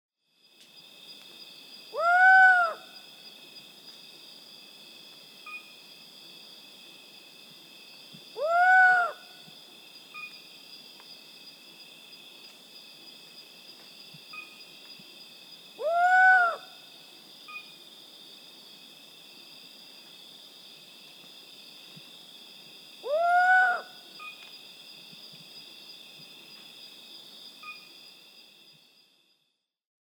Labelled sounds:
Mottled Owl (Strix virgata)
- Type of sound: song
- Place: Ubatuba, SP. Folha Seca, Brazil
- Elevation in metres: 10
- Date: 2010-12-28 21:00